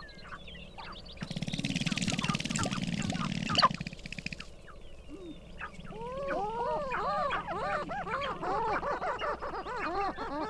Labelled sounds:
Sharp-tailed Grouse (Tympanuchus phasianellus)